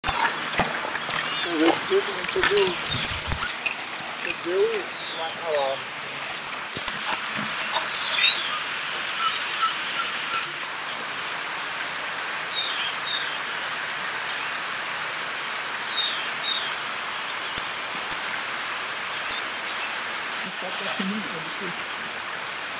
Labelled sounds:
Black-throated Mango (Anthracothorax nigricollis)
- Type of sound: song
- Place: Britânia, Goiás, Brazil
- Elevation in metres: 280
- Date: 2018-08-25 8:34